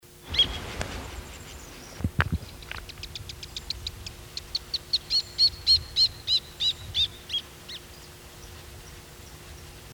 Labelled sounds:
Streak-fronted Thornbird (Phacellodomus striaticeps)
- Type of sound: call, song
- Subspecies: striaticeps
- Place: Salta: Finca El Candado, Argentina
- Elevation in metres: 2920
- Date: 2009-03-27 09:45
- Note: Not seen well. Tape ref. B 407-411